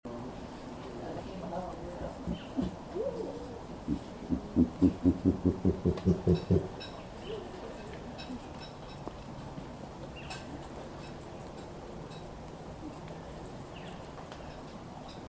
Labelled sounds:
Southern Cassowary (Casuarius casuarius)
- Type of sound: call
- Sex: male
- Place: Cassowary House, Kuranda, Queensland, Australia
- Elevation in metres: 360
- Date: 2013-06-27 08:00
- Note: The male and female were close by and every time she came close he gave this call, one of the pre-mating ones and not the usual deep slow "uh uh uh" booming